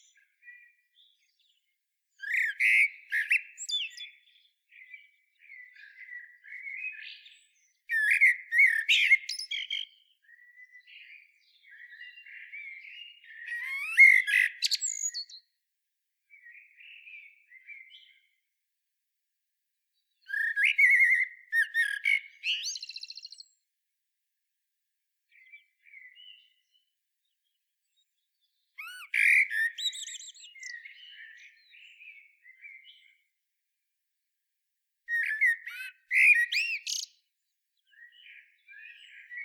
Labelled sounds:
Common Blackbird (Turdus merula)
- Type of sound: song